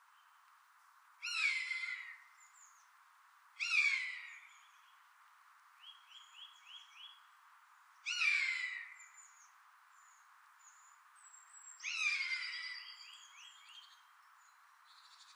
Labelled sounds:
Eurasian Jay (Garrulus glandarius)
- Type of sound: call
- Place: Oder-Spree (near Heidesee), Brandenburg, Germany
- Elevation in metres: 40
- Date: 2021-01-29 10:46